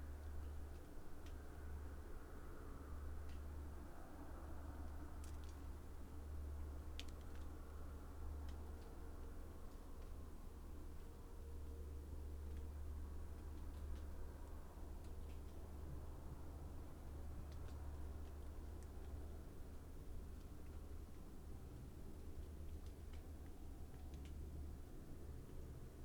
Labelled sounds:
Tawny Owl (Strix aluco)
- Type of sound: call